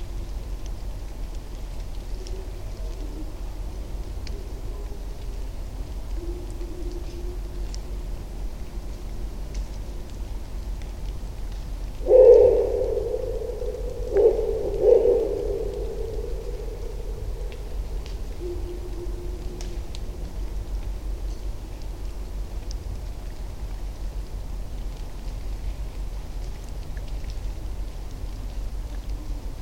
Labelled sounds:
Ural Owl (Strix uralensis)
- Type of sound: song